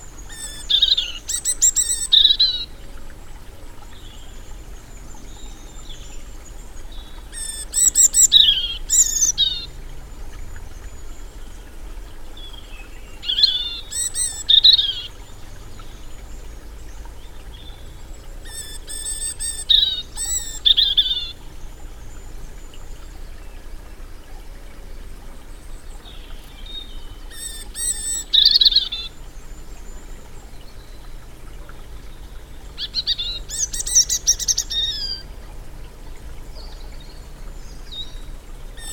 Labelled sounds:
European Robin (Erithacus rubecula)